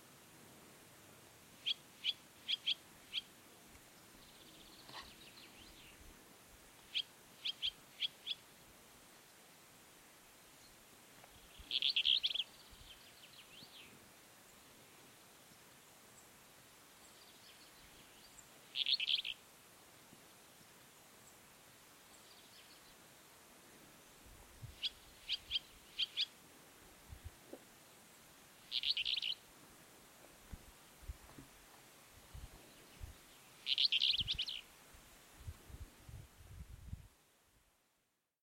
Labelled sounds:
Eastern Black-eared Wheatear (Oenanthe melanoleuca)
- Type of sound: song